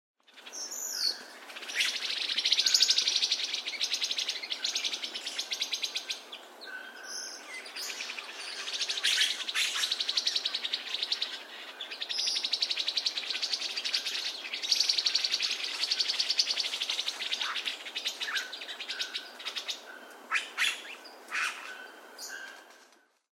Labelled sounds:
Olive-green Tanager (Orthogonys chloricterus)
- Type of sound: song
- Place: Microregion of Caraguatatuba, São Paulo, Brazil
- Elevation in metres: 50
- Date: 2011-08-12 12:00